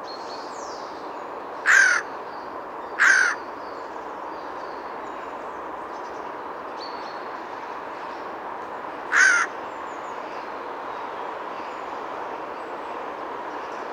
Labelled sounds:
Eurasian Jay (Garrulus glandarius)
- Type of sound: imitation Corvus corone